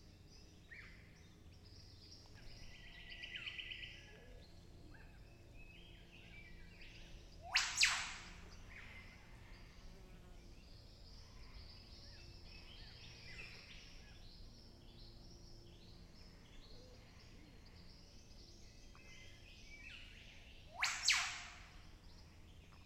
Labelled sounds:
Eastern Whipbird (Psophodes olivaceus)